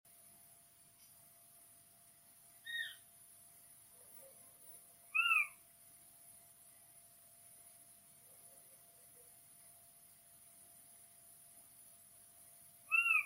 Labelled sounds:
Eurasian Scops Owl (Otus scops)
- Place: Bouches-du-Rhône, Provence-Alpes-Côte d'Azur, France
- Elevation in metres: 20
- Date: 2019-07-24 22:03